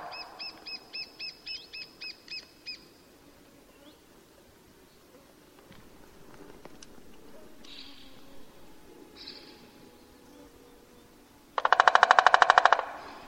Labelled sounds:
Eurasian Three-toed Woodpecker (Picoides tridactylus)